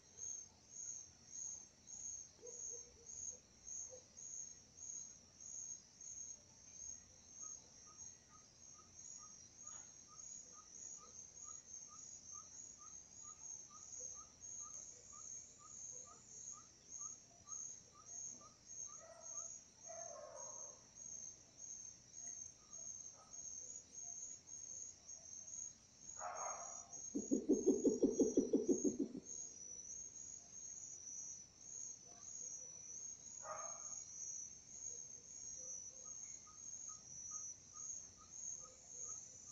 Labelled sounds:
Spectacled Owl (Pulsatrix perspicillata)
- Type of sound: call